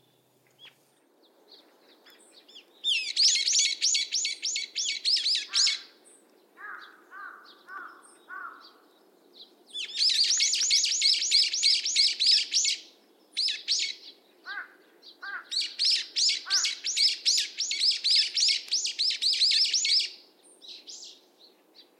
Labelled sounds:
Brown-eared Bulbul (Hypsipetes amaurotis)